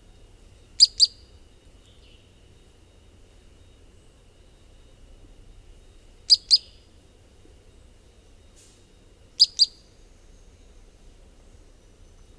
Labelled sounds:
Scaled Antbird (Drymophila squamata)
- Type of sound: call